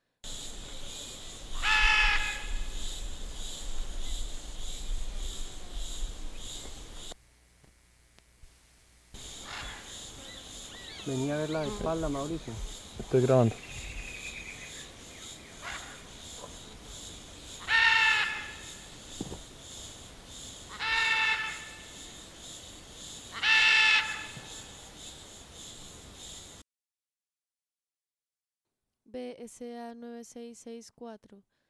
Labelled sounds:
Military Macaw (Ara militaris)
- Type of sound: song
- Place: Ecoparque Los Besotes, Valledupar, Cesar, Colombia
- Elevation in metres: 500
- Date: 2002-07-11